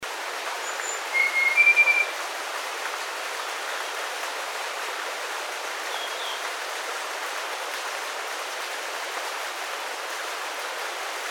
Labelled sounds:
Brown-chested Jungle Flycatcher (Cyornis brunneatus)
- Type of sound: song
- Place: Emei Feng, Fujian, China
- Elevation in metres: 1300
- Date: 2014-05-14 06:45
- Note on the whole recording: Same bird as XC186675, XC186673, XC186677, XC186678,XC186679